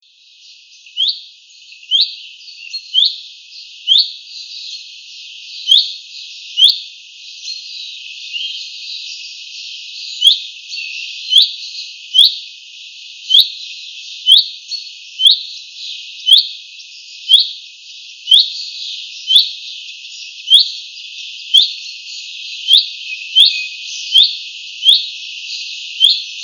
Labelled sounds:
Common Chaffinch (Fringilla coelebs)
- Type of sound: call
- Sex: male
- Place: Ravensburg (near Schlier), Tübingen, Baden-Wurttemberg, Germany
- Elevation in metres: 600
- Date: 2013-06-28 08:30